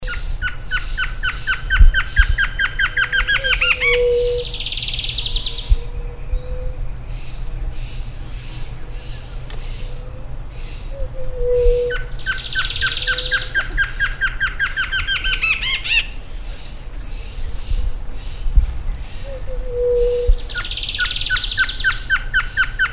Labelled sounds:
Black-crested Antshrike (Sakesphorus canadensis)
- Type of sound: call
- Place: Albania (Guajira), Colombia
- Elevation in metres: 400
- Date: 2005-06-15 08:00